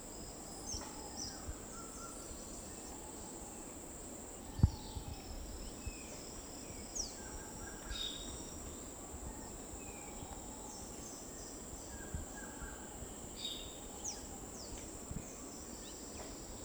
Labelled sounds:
Grey Elaenia (Myiopagis caniceps)
- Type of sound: song